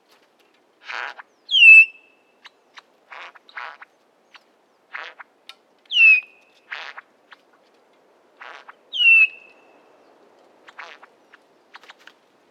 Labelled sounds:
Spotted Bowerbird (Chlamydera maculata)